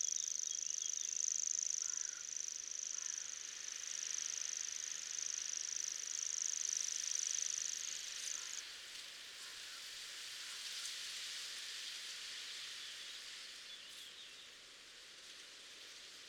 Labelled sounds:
Common Grasshopper Warbler (Locustella naevia)
- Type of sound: song